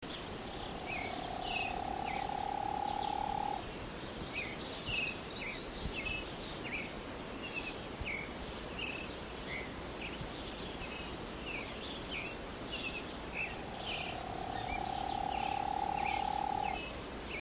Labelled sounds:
White-breasted Tapaculo (Eleoscytalopus indigoticus)
- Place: Near Salto do Pirai, Santa Catarina, Brazil
- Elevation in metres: 30
- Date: 2006-12-17 10:23